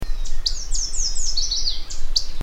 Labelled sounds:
Least Flycatcher (Empidonax minimus)
- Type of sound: call
- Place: 3 km south of Fishing Lake, SK, Canada
- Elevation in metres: 3
- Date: 2013-06-07 10:07